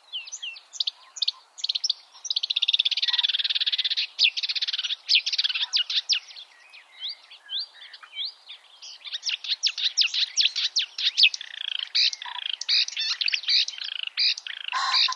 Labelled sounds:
Marsh Warbler (Acrocephalus palustris)
- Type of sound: song